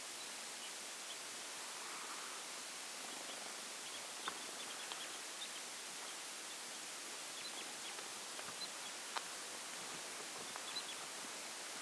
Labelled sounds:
Red Crossbill (Loxia curvirostra)
- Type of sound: call